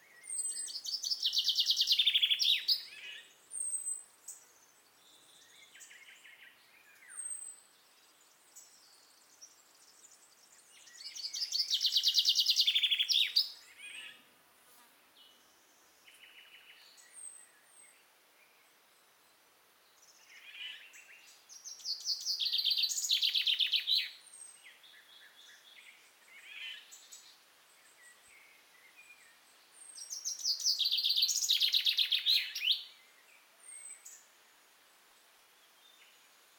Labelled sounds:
Common Chaffinch (Fringilla coelebs)
- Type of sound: song
- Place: Torrent de l'Amigó. PN Serra de MArina. Badalona, Barcelona, Catalunya, Spain
- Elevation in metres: 200
- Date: 2018-05-27 07:30